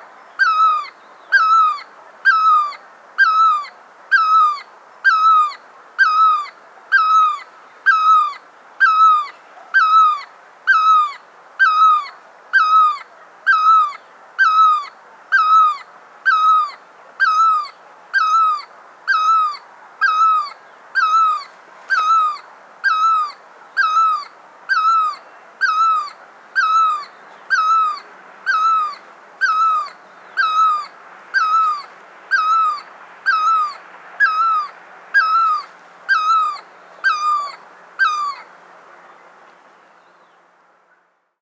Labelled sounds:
Great Barbet (Psilopogon virens)
- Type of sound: song